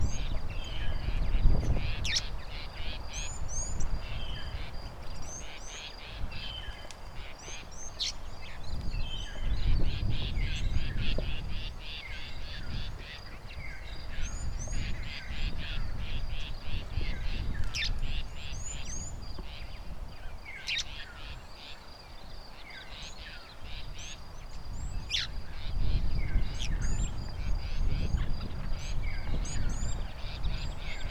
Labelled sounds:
Marico Flycatcher (Melaenornis mariquensis)
- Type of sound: call
- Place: Kruger National Park (near Kruger Park), Ehlanzeni, Mpumalanga, South Africa
- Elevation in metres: 300
- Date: 2014-04-11 08:00